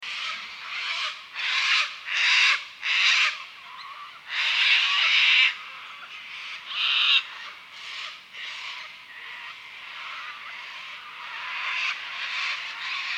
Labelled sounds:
Sulphur-crested Cockatoo (Cacatua galerita)
- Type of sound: call, flight call
- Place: Penguin, Central Coast Council, Tasmania, Australia
- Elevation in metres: 140
- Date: 2020-06-18 10:30
- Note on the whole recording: Flock of 100+ birds